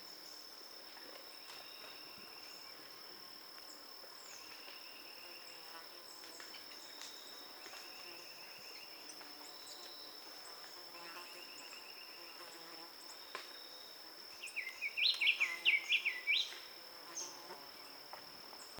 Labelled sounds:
Diademed Tanager (Stephanophorus diadematus)
- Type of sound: song